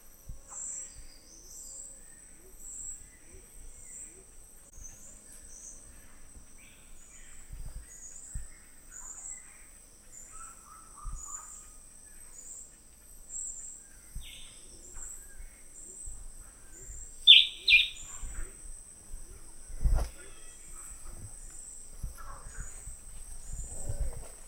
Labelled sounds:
Pale-billed Sicklebill (Drepanornis bruijnii)
- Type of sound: song